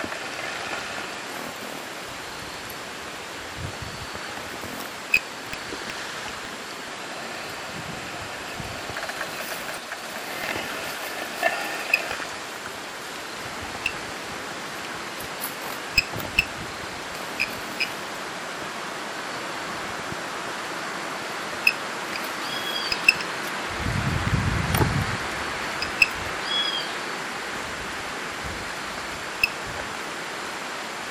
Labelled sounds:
Eared Pygmy Tyrant (Myiornis auricularis)
- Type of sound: song